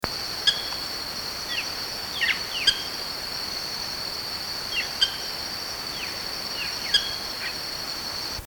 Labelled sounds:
Slaty-breasted Wood Rail (Aramides saracura)
- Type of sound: call
- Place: Misiones; Parque Nacional Iguazu, Argentina
- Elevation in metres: 190
- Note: Previously published on AVoCet as AV7997. Certainty: 100%. ID determined by: not specifically indicated; recordist normally sees birds recorded and indicates if any question; matches XC 61065. GPS: Google Earth